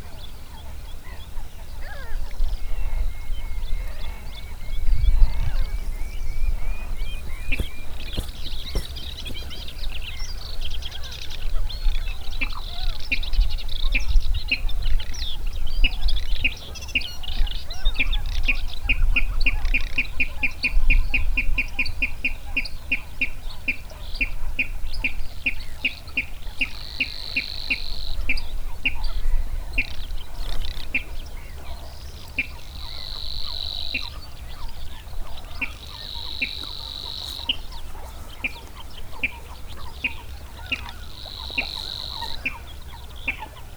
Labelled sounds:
Water Rail (Rallus aquaticus)